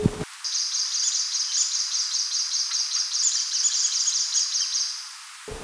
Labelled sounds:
Chapin's Apalis (Apalis chapini)
- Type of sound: song
- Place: Nyamigado camp (and day trips from here), Mafwemiro forest, Mpwapwa, Dodoma Region, Tanzania
- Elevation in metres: 2017
- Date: 2019-06-14 14:30